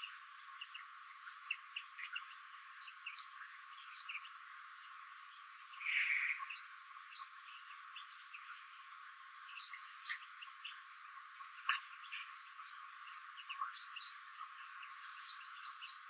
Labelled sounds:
Hawfinch (Coccothraustes coccothraustes)